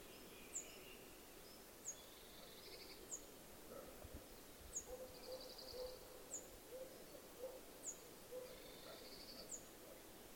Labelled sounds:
Cirl Bunting (Emberiza cirlus)
- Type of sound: call
- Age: adult
- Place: Alt Camp (near Querol), Tarragona, Catalonia, Spain
- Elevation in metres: 460
- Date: 2023-03-23 09:00